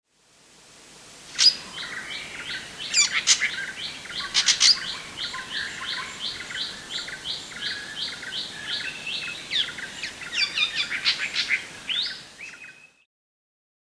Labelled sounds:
Bronzed Drongo (Dicrurus aeneus)
- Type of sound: song
- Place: Cat Tien National Park, Cochinchina, Vietnam
- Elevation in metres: 370